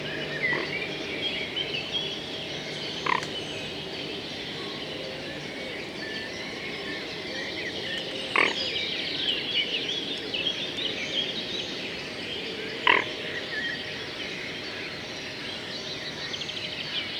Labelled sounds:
Mute Swan (Cygnus olor)
- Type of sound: alarm call
- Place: Les Bréviaires, Yvelines, Île-de-France, France
- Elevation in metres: 170
- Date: 2019-05-31 06:00